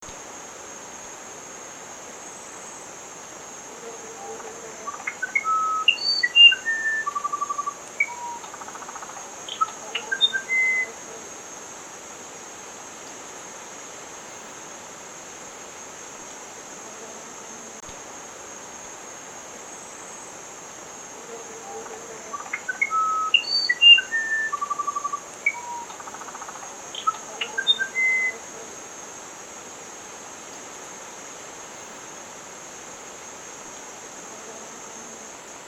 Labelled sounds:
Musician Wren (Cyphorhinus arada)
- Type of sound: song
- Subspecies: griseolateralis
- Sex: male
- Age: adult
- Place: São Félix do Xingu, State of Pará, Brazil
- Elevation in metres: 220
- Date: 2020-07-24